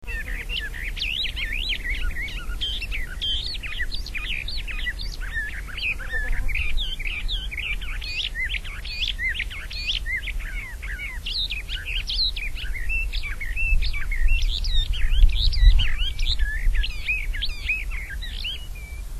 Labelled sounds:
Bendire's Thrasher (Toxostoma bendirei)
- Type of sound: song
- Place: 5 miles north of Riley, Socorro County, New Mexico, United States
- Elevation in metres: 1800
- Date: 2014-06-04 10:00